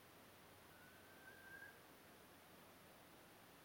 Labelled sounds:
Eurasian Curlew (Numenius arquata)
- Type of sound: nocturnal flight call
- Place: Écretteville-lès-Baons, Seine-Maritime, Normandie, France
- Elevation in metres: 130
- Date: 2020-04-25 02:00